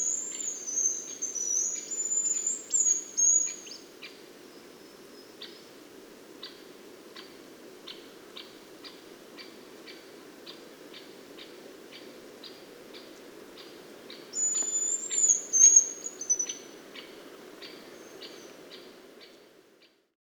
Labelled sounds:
Hazel Grouse (Tetrastes bonasia)